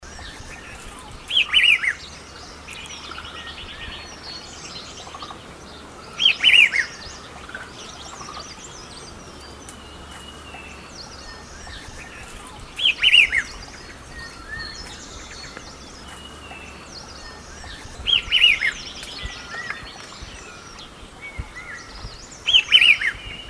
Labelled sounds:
Striped Laughingthrush (Trochalopteron virgatum)
- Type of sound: song
- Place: Khonoma Nature Conservation and Trangopan Sanctuary, Khonoma, Kohima, Nagaland, India
- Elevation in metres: 2000
- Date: 2017-04-18 11:00